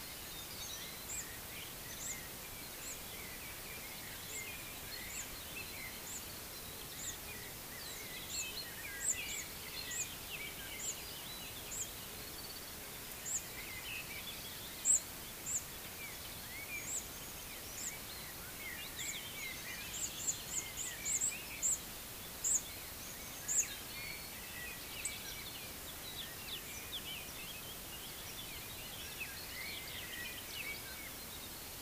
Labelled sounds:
Hawfinch (Coccothraustes coccothraustes)
- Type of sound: flight call, song
- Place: Pallars Sobirà (near Estac), Lérida, Cataluña, Spain
- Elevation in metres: 1200
- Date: 2023-06-13 07:00